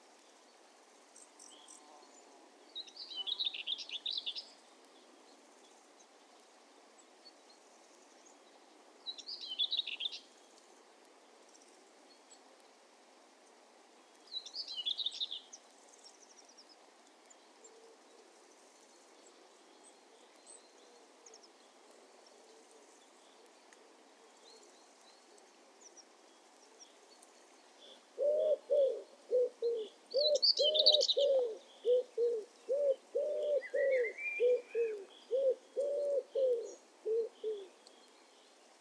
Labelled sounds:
Common Wood Pigeon (Columba palumbus)
- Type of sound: song